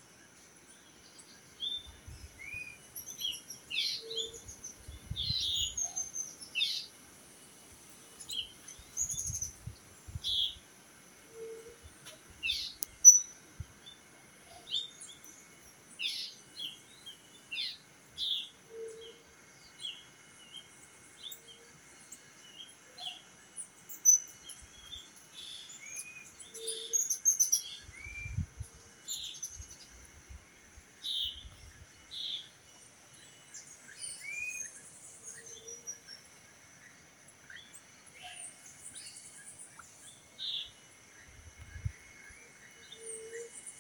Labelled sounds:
Thick-billed Euphonia (Euphonia laniirostris)
- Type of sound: song